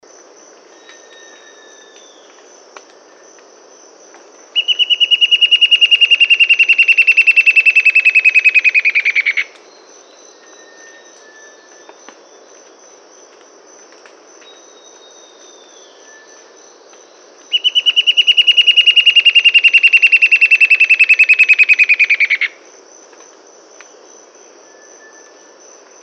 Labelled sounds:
White-browed Antbird (Myrmoborus leucophrys)
- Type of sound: song
- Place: Amazonia Lodge, Manu, Madre de Dios, Peru
- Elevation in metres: 480
- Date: 2018-05-29 06:15